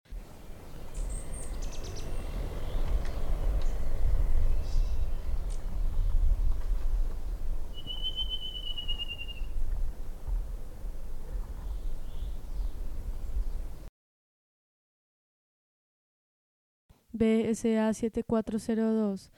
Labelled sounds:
Slaty-crowned Antpitta (Grallaricula nana)
- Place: La Cristalina, Colombia
- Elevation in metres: 3300
- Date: 2002-02-20